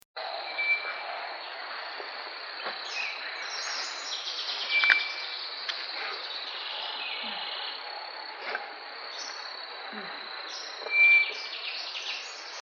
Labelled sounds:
Rwenzori Batis (Batis diops)
- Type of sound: call
- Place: Nyungwe Forest, Rwanda
- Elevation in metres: 2351
- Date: 2010-11-19 08:40
- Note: 2nd of the 2 calls recorded, a single note call